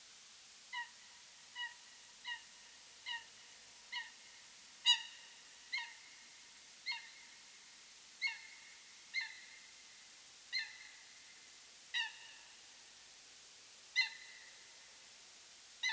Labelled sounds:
Eurasian Coot (Fulica atra)
- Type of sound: nocturnal flight call
- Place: Nyköping Municipality, Södermanlands län, Sweden
- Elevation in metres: 30
- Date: 2023-04-07 02:35